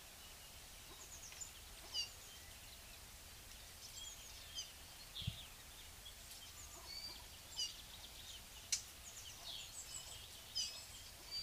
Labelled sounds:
Eurasian Blackcap (Sylvia atricapilla)
- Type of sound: call